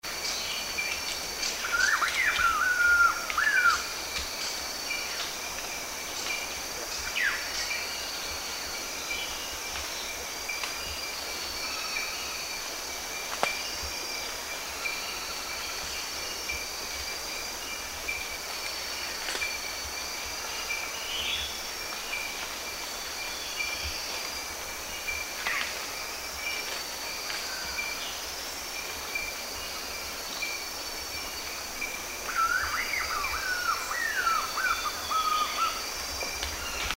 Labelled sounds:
Ashy-headed Green Pigeon (Treron phayrei)
- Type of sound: song
- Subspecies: phayrei
- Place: Nameri National Park, Assam, India
- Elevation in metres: 190
- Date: 2012-11-27 10:30